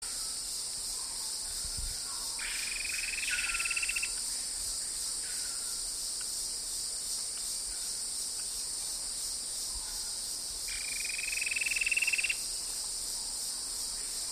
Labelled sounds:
Amazonian Streaked Antwren (Myrmotherula multostriata)
- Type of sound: call, song
- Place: Matraca trail, Inirida, Guainia, Colombia
- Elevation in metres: 100
- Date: 2014-02-04 10:30